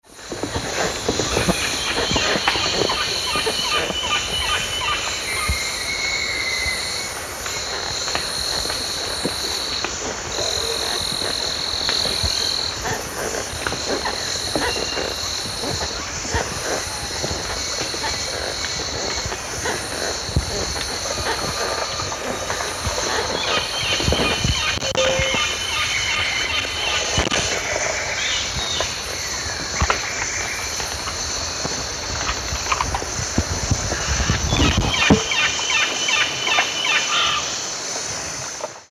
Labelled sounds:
Red-fan Parrot (Deroptyus accipitrinus)
- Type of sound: call
- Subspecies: accipitrinus
- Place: Pastaza: Kapawi area, left bank Río Pastaza, Ecuador
- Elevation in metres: 200
- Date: 1996-10-25 6:40